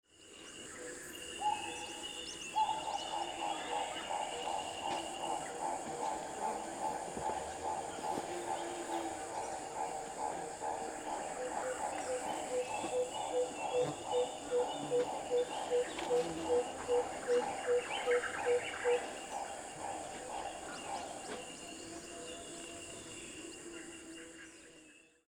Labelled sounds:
Yellow-billed Turaco (Tauraco macrorhynchus)
- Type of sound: song
- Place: Nsuta Forest, Ghana
- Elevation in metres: 60
- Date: 2017-11-07 09:21